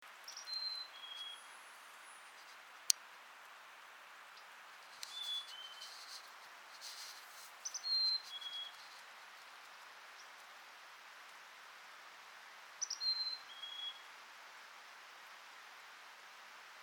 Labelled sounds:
Black-capped Chickadee (Poecile atricapillus)
- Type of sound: song
- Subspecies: garrinus
- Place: Fort Collins, Larimer County, Colorado, United States
- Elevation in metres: 1500
- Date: 2016-05-03 11:00
- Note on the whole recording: Same individual from XC320376. Switches songs near the start of this clip. Singing from mid-canopy in riparian deciduous forest along the Cache La Poudre River in Lee Martinez Park. Recording filtered to reduce interference from flowing river